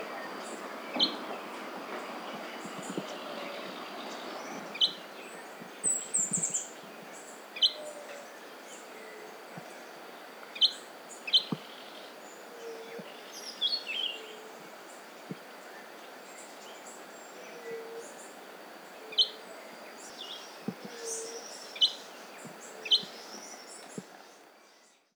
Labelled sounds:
Choco Tyrannulet (Zimmerius albigularis)
- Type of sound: call
- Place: Mindo (near San Carlos), Cantón San Miguel de Los Bancos, Pichincha, Ecuador
- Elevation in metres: 1300
- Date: 2023-01-09 08:00